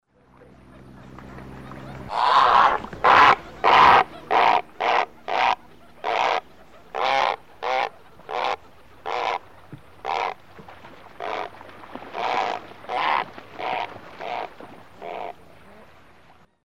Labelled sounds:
Cocoi Heron (Ardea cocoi)
- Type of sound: flight call
- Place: Manabí: La Segua marsh (Chone lakes), Ecuador
- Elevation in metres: 20